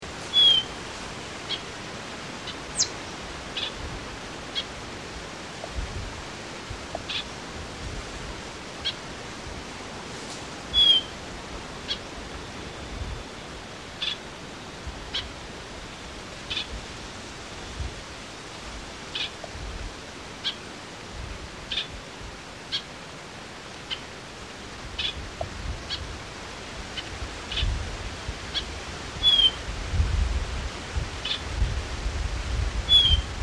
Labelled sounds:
Golden-rumped Euphonia (Chlorophonia cyanocephala)
- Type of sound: call
- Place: Buena Vista, Santa Cruz, Bolivia
- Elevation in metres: 325
- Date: 1999-08-26 10:42
- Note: Subadult male. On the grounds of Robin Clark's Hotel Flora y Fauna